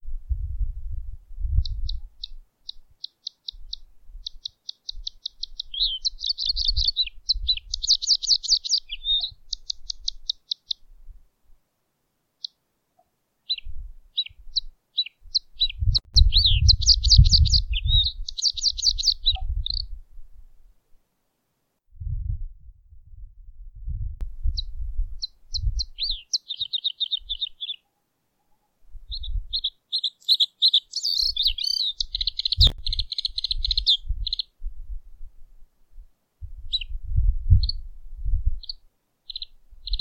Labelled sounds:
Bluethroat (Luscinia svecica)
- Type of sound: song
- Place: Salmon Lake, Nome Census Area, Alaska, United States
- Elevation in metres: 140
- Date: 2017-06-04 08:30